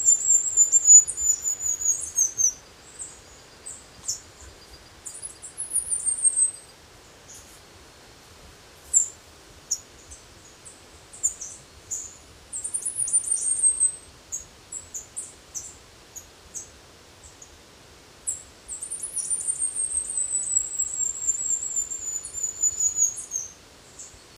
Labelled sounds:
Golden-eyed Flowerpiercer (Diglossa glauca)